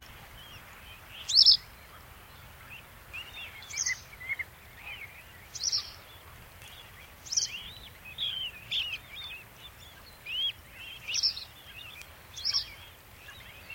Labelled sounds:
Western Yellow Wagtail (Motacilla flava)
- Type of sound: call, song
- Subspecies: iberiae
- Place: Oualidia, Morocco
- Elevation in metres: 0
- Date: 2012-04-24 06:30